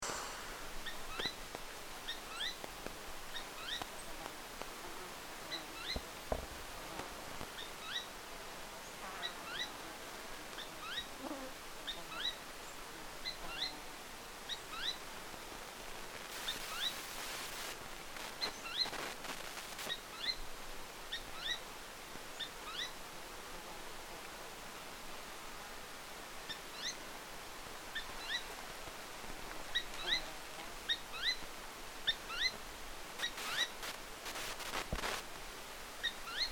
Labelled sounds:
Rufous Spinetail (Synallaxis unirufa)
- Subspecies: munoztebari
- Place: Sabana Rubia, Perijá, mpio. Manaure, depto. Cesar, Colombia
- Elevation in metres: 2900
- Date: 2022-03-18 14:00